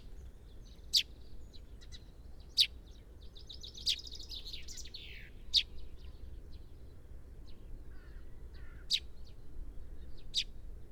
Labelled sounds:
Eurasian Tree Sparrow (Passer montanus)
- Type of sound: call